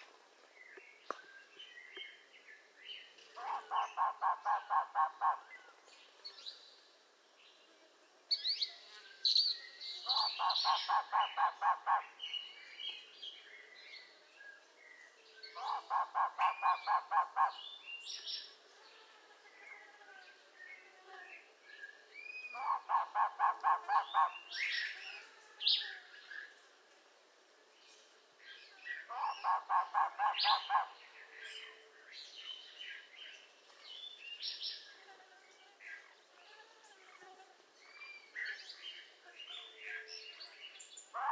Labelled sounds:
Elegant Trogon (Trogon elegans)
- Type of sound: song